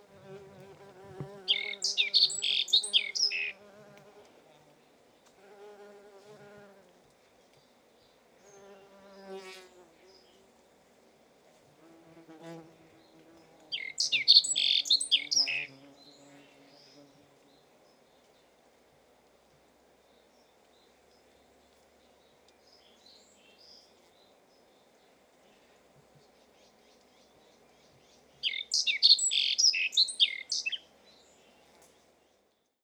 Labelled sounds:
Black-faced Bunting (Emberiza spodocephala)
- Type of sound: song